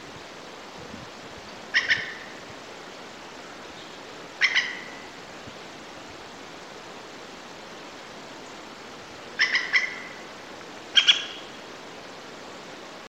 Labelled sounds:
White-tailed Jay (Cyanocorax mystacalis)
- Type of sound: call